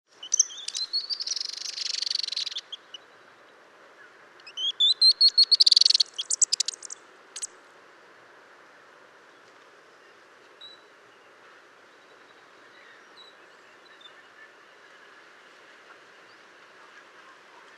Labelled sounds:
Dark-bellied Cinclodes (Cinclodes patagonicus)
- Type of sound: song
- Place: Quetalmahue, Chiloé, X Región, Chile
- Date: 2018-12-04 19:00